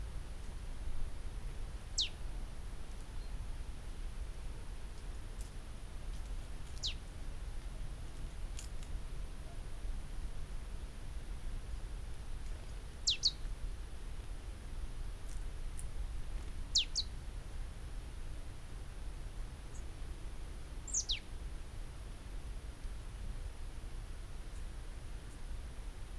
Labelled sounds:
Marsh Tit (Poecile palustris)
- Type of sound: call
- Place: Trento, Provincia di Trento, Trentino-Alto Adige, Italy
- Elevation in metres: 650
- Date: 2017-12-17 13:20
- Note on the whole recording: Three birds feeding